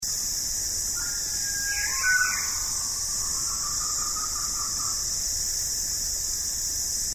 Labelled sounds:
Sula Megapode (Megapodius bernsteinii)
- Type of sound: song
- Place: north of Kawalu, Peleng (site 1), Indonesia
- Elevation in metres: 50
- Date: 2011-06-27 08:20